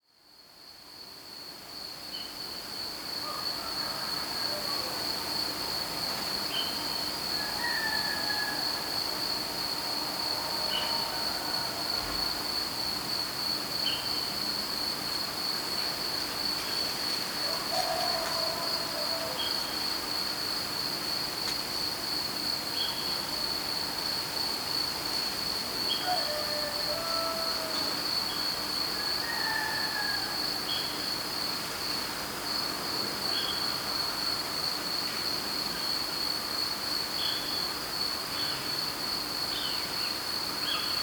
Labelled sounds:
Little Owl (Athene noctua)
- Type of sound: call
- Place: Urbanização Mato Santo Espírito, Tavira, Faro, Portugal
- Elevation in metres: 30
- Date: 2020-09-21 06:18